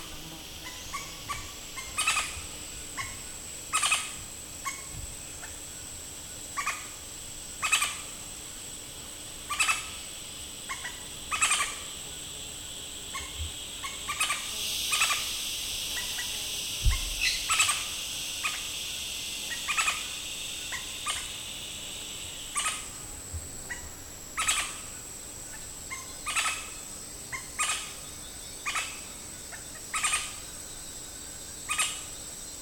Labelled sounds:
Crimson-crested Woodpecker (Campephilus melanoleucos)